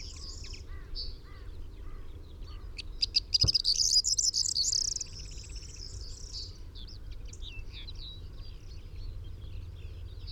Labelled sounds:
Corn Bunting (Emberiza calandra)
- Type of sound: song